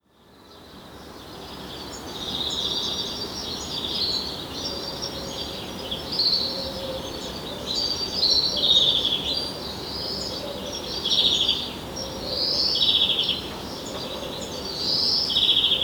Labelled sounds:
European Greenfinch (Chloris chloris)
- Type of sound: song
- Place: Urbanização Mato Santo Espírito, Tavira, Faro, Portugal
- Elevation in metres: 30
- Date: 2020-04-24 08:35